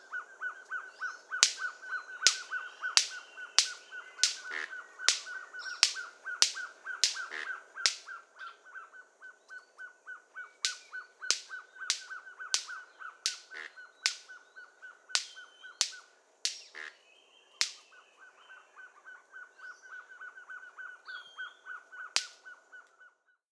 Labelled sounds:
Golden-collared Manakin (Manacus vitellinus)
- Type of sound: song
- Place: Gamboa, Colon province, Panama
- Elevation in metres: 30
- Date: 2019-01-30 08:30